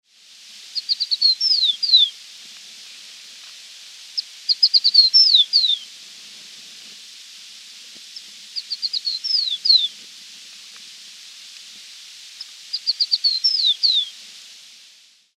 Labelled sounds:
Rufous-collared Sparrow (Zonotrichia capensis)
- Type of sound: song
- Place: Península de Valdés, Chubut, Argentina